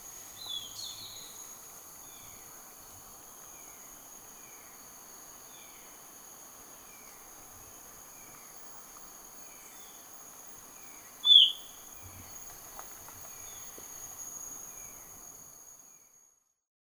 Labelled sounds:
Ochre-breasted Antpitta (Grallaricula flavirostris)
- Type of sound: Song